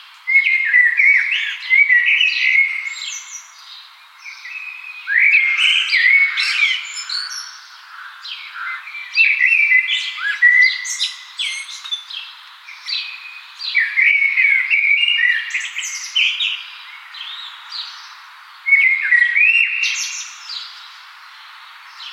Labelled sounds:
Common Blackbird (Turdus merula)
- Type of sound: song